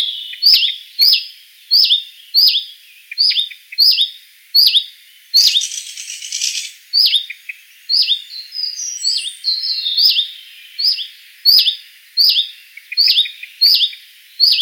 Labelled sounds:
Common Chiffchaff (Phylloscopus collybita)